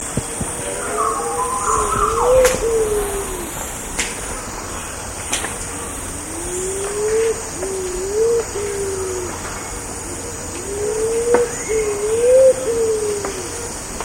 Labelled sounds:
Orange-bellied Fruit Dove (Ptilinopus iozonus)
- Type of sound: song
- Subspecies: humeralis
- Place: Kuala Kencana, Freeport, Papua, Indonesia
- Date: 2002-04-13 08:10